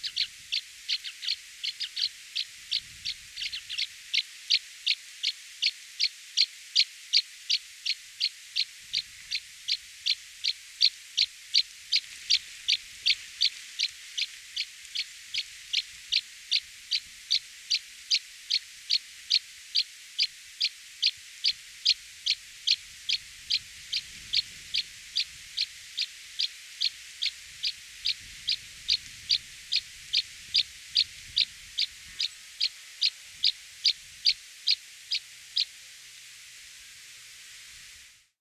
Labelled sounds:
Jalca Tapaculo (Scytalopus frankeae)
- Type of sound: song